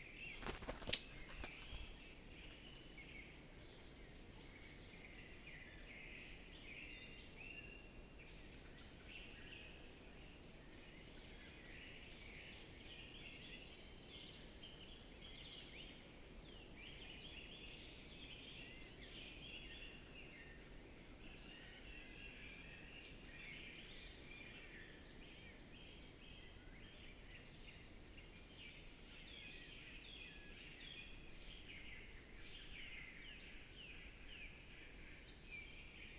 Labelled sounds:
Common Blackbird (Turdus merula)
- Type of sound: evening alarm